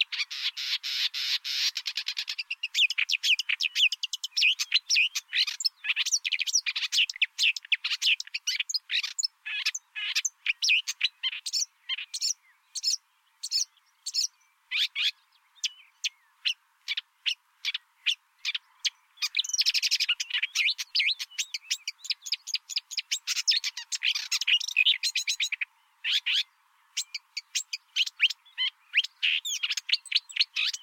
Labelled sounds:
Marsh Warbler (Acrocephalus palustris)
- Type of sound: song